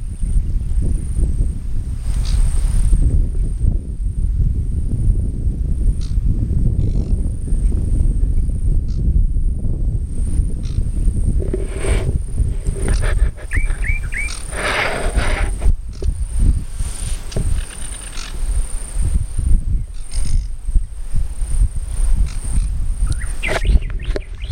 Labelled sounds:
Lesser Swamp Warbler (Acrocephalus gracilirostris)
- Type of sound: Song